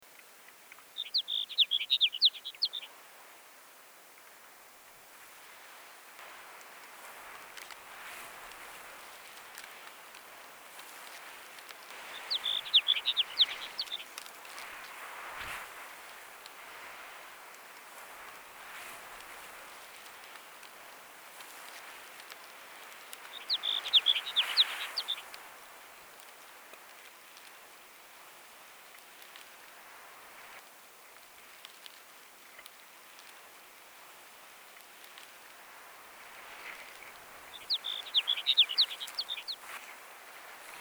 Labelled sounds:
Sagebrush Sparrow (Artemisiospiza nevadensis)
- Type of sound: song
- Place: Quilomene Wildlife Area, Kittitas Co., WA, United States
- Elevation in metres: 650
- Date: 2015-06-18 19:07
- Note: Same bird as XC269212